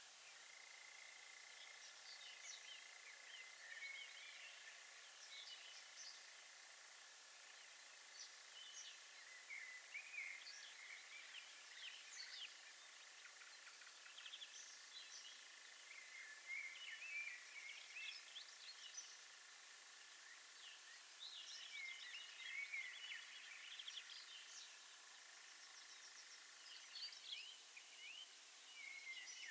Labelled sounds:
European Nightjar (Caprimulgus europaeus)
- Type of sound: song
- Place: Hov, Uppsala, Uppsala län, Sweden
- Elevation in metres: 30
- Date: 2023-05-19 02:12
- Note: HPF3000